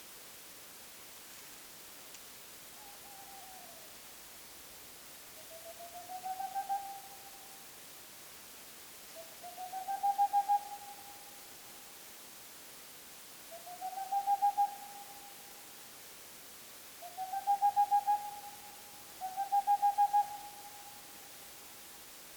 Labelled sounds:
Boreal Owl (Aegolius funereus)
- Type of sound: song